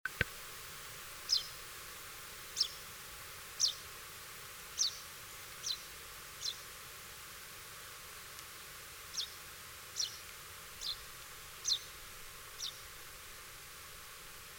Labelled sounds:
Berthelot's Pipit (Anthus berthelotii)
- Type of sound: call
- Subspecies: berthelotii
- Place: Comarca Centro (near Artenara), Las Palmas, Canarias, Spain
- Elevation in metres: 1300
- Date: 2015-11-07 13:00